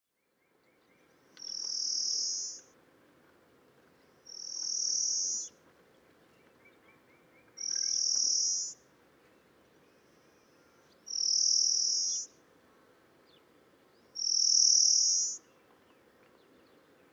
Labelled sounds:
Pale Rockfinch (Carpospiza brachydactyla)
- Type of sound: song
- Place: Geno protekted area, Iran
- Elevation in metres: 950
- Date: 2017-04-09 08:49